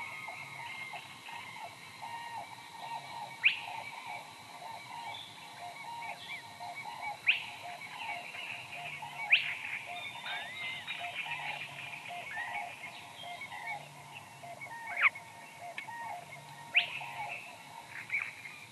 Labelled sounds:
Great Reed Warbler (Acrocephalus arundinaceus)
- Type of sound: song